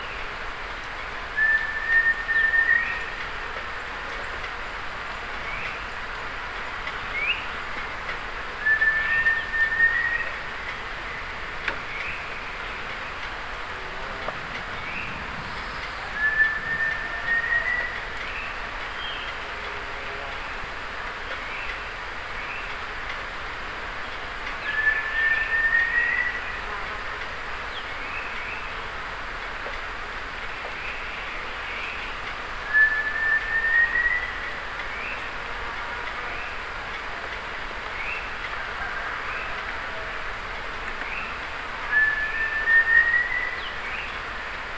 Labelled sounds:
Pheasant Cuckoo (Dromococcyx phasianellus)
- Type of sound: song
- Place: Canyon del Sumidero, Chiapas, Mexico
- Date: 2003-04-15 10:15
- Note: ID certainty 100%. (Archiv. tape 167 side B track 21 seq. B)